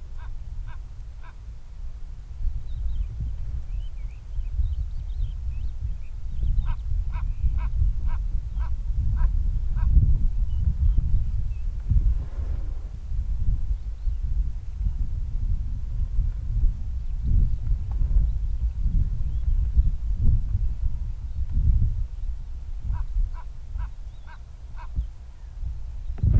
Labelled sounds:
Northern Raven (Corvus corax)
- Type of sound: call